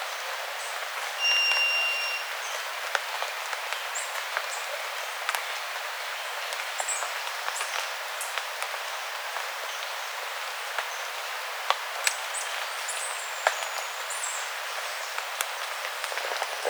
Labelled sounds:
White-eared Solitaire (Entomodestes leucotis)
- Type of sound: song
- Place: Fundo Alto Nieva, San Martin dept, Peru
- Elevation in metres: 1900
- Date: 2023-11-08 07:00